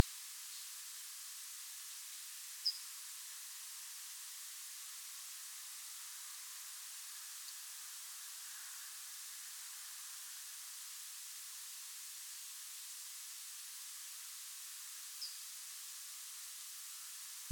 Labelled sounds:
Ortolan Bunting (Emberiza hortulana)
- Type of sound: flight call
- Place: Maarn, Utrechtse Heuvelrug, Utrecht, Netherlands
- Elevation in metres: 10
- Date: 2018-09-10 03:00